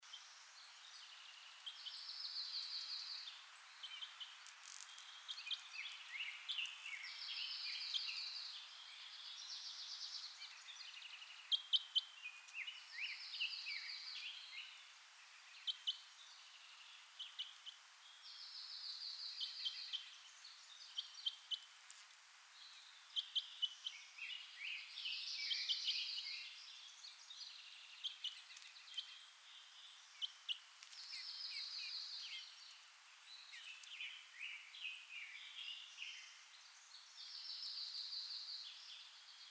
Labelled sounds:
Red Crossbill (Loxia curvirostra)
- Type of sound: flight call
- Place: Twilight Campground, Pinaleno Mountains, Graham County, Arizona, United States
- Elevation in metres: 2200
- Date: 2013-05-30 11:20